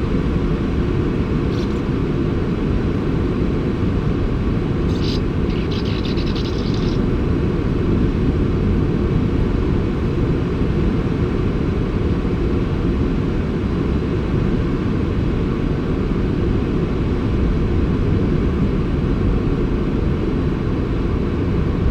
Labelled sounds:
Sand Martin (Riparia riparia)